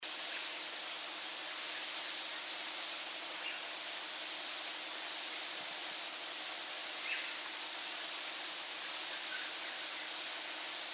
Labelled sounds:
White-bibbed Antbird (Myrmoderus loricatus)
- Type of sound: song
- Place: Parque Nacional de Itatiaia, Itatiaia, Rio de Janeiro, Brazil
- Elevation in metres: 1000
- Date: 1995-07-16 9:50
- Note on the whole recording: DCB 086-6